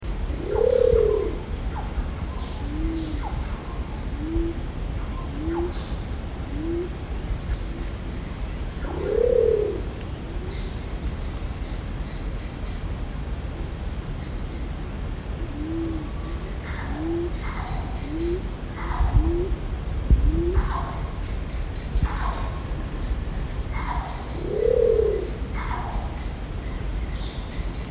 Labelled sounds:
Superb Fruit Dove (Ptilinopus superbus)
- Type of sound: song
- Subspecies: superbus
- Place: Manus Island, Papua New Guinea
- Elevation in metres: 70
- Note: also Island Imperial-pigeon Ducula pistrinaria, the purring call, not seen so det. less than 100%